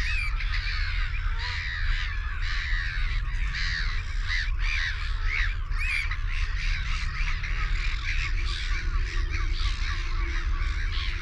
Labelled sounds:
Black-headed Gull (Chroicocephalus ridibundus)